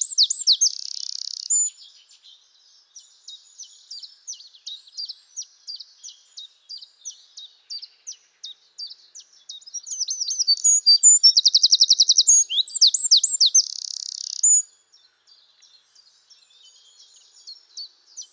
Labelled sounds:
Eurasian Wren (Troglodytes troglodytes)